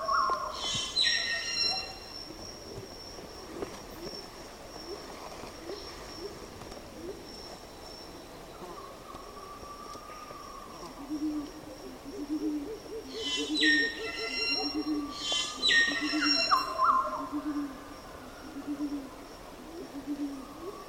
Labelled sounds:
Hooded Pitohui (Pitohui dichrous)
- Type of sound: call